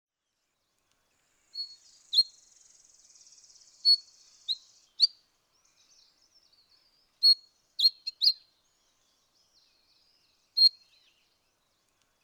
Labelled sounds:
Rufous-gorgeted Flycatcher (Ficedula strophiata)
- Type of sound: song
- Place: Tungnath, Uttarakhand, India
- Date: 2019-04-21 5:42